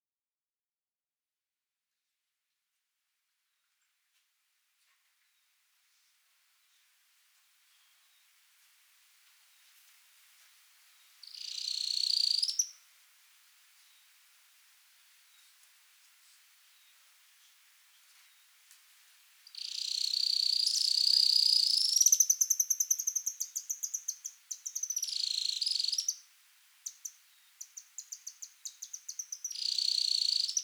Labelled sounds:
Cream-winged Cinclodes (Cinclodes albiventris)
- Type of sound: song
- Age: adult
- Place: Putre, Chile
- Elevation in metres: 3500
- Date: 2023-10-23 05:30
- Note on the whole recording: ZOOM0001 - Churrete de alas crema 1.WAV